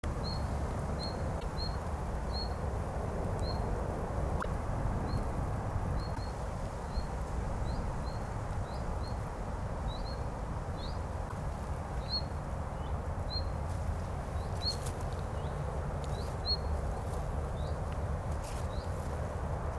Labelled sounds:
Common Redstart (Phoenicurus phoenicurus)
- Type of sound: call
- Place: Cheboksary, gorod Cheboksary, Республика Чувашская - Чувашия, Russian Federation
- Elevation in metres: 180
- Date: 2013-09-18 13:30